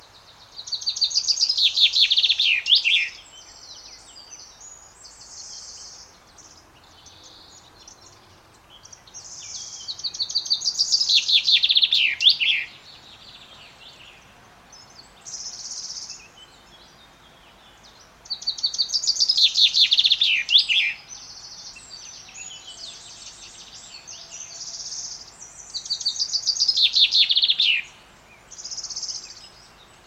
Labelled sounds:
Common Chaffinch (Fringilla coelebs)
- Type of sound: song
- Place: Pinhal da Gelfa (near Vila Praia de Âncora), Caminha, Viana do Castelo, Portugal
- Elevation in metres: 10
- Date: 2024-04-21 10:56